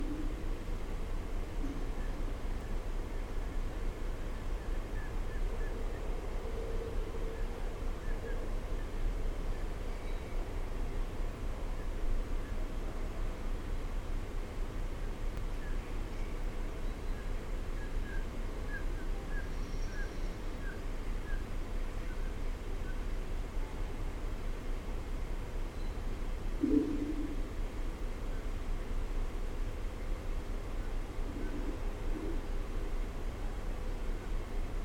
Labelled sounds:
Common Scoter (Melanitta nigra)
- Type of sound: flight call, nocturnal flight call
- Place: Great Britain (near Winchester), Hampshire, England, United Kingdom
- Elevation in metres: 40
- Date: 2020-04-03 23:08
- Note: Seemingly a small flock